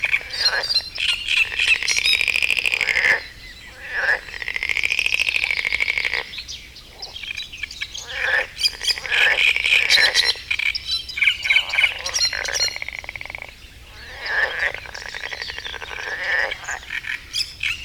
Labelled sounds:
Marsh Frog (Pelophylax ridibundus)
- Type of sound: advertisement call
- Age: adult
- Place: Gmina Tykocin (near Kiermusy), Powiat białostocki, Podlaskie, Poland
- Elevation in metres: 100
- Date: 2014-05-13 05:15
- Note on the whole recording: Marsh frog call ... from time edited extended recording ... background noise